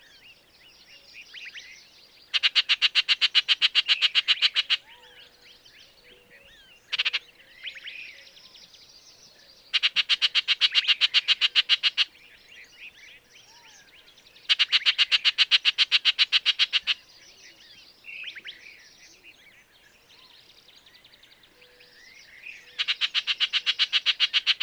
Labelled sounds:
Bullock's Oriole (Icterus bullockii)